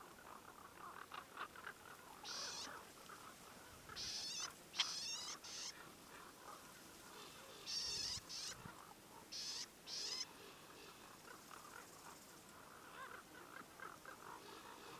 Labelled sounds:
Red-backed Shrike (Lanius collurio)